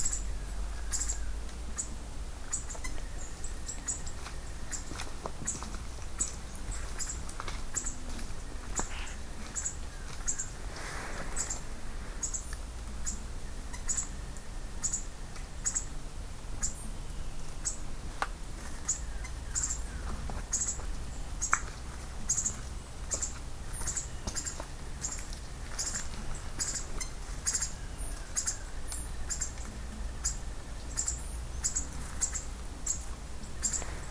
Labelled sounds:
Grass-green Tanager (Chlorornis riefferii)
- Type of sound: song
- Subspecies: elegans
- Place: Carpish Tunnel track, Huanuco, Peru
- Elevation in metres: 2700
- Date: 2013-06-23 08:00